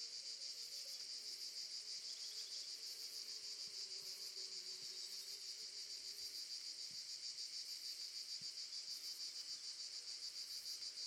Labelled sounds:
Western Bonelli's Warbler (Phylloscopus bonelli)
- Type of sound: song